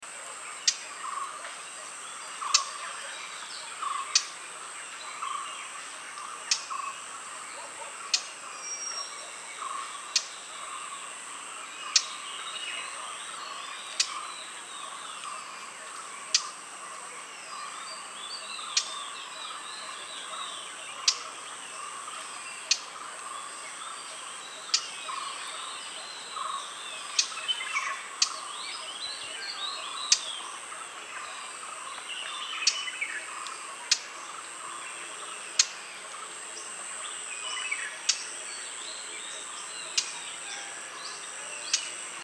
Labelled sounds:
Paddyfield Warbler (Acrocephalus agricola)
- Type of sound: call
- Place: Kannan Devan Hills, Idukki, Kerala, India
- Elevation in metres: 1500
- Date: 2016-02-03 17:05